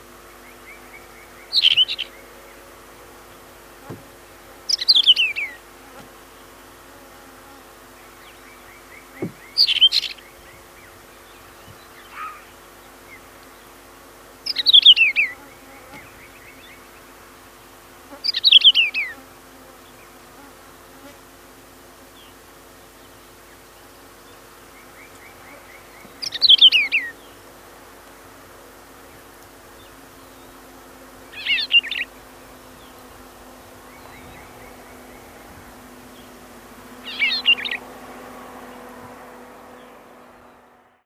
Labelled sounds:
Hume's Wheatear (Oenanthe albonigra)
- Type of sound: song